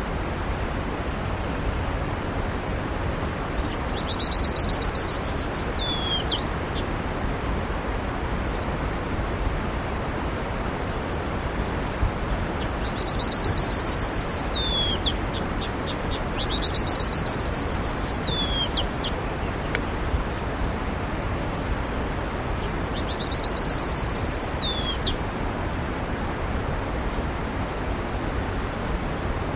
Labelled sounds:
Black-breasted Boatbill (Machaerirhynchus nigripectus)
- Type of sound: song